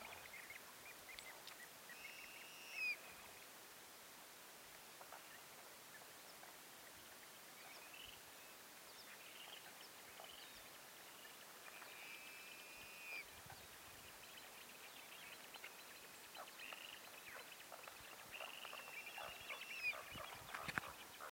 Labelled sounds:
Caspian Tern (Hydroprogne caspia)
- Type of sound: begging call
- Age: juvenile
- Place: Yucca, Mohave County, Arizona, United States
- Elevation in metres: 340
- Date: 2017-10-30 10:30
- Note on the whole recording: I kayaked up the inlet to Alamo Lake. I was about 35 meters from the juvenile Caspian Tern begging on the beach standing next to an adult parent. The other adult came in much later with food. Only a high pass filter run on the recording. No other edits